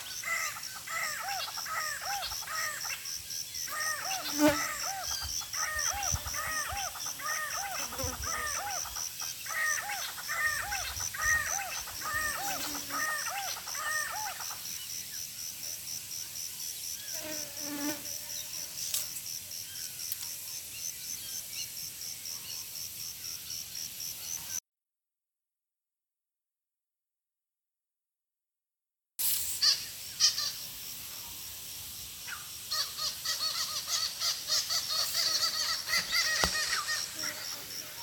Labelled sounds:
Grey-crowned Babbler (Pomatostomus temporalis)
- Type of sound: duet, song
- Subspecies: rubeculus
- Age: adult
- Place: Arnhem Highway, Katherine Municipality, Northern Territory, Australia
- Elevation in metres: 180
- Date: 2024-01-14 08:48